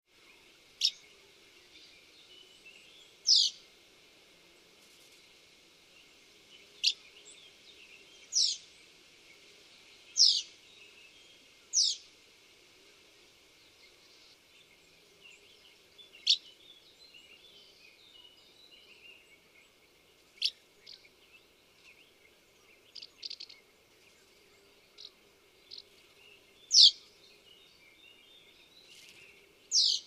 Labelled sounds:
Common House Martin (Delichon urbicum)
- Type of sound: call
- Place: Hammarsudden, Brevik, Västergötland, Sweden
- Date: 2008-07-05